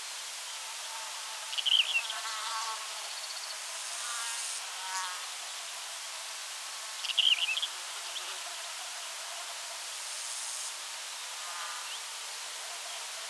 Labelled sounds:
Western Black-eared Wheatear (Oenanthe hispanica)